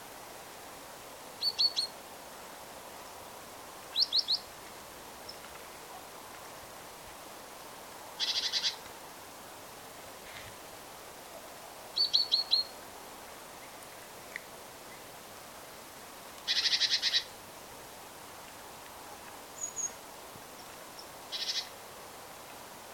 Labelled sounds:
Great Tit (Parus major)